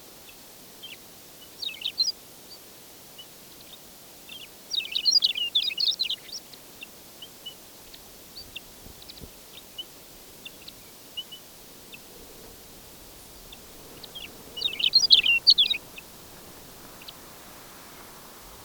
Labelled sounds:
Thick-billed Longspur (Rhynchophanes mccownii)